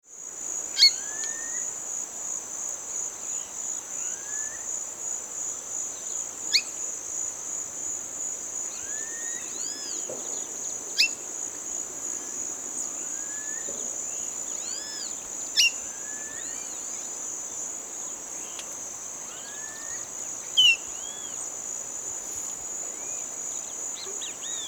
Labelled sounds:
Plumbeous Seedeater (Sporophila plumbea)
- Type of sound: call, call by a male
- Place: Tonate-Macouria, Pripris Maillard, French Guiana
- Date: 2010-10-28